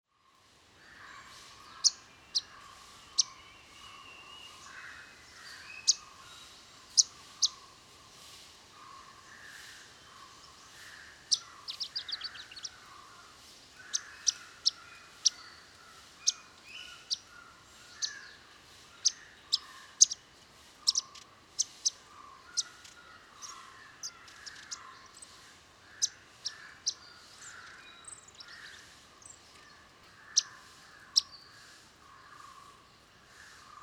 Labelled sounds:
Tickell's Leaf Warbler (Phylloscopus affinis)
- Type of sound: call, song
- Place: Indian Institute of Science (IISc) Campus, Karnataka, India
- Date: 2019-04-04 9:47